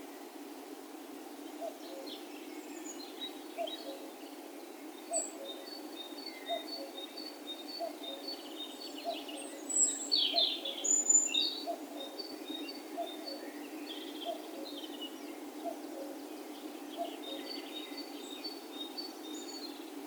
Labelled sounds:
European Robin (Erithacus rubecula)
- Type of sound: song